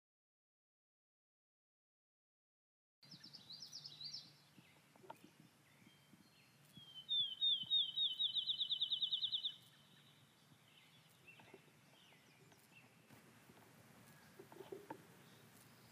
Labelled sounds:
Field Sparrow (Spizella pusilla)
- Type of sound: song
- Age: adult
- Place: Wood Chuck Hill Rd., Town of Carroll (near Frewsburg), Chautauqua County, New York, United States
- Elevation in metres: 460
- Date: 2020-05-16 07:30
- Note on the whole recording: Normalized to -3db. High Pass filter at 250hz & Noise Reduction. Background Species: Common Yellowthroat, American Robin